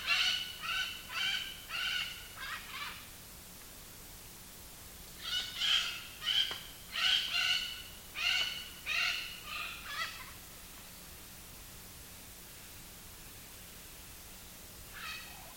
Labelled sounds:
White-capped Parrot (Pionus seniloides)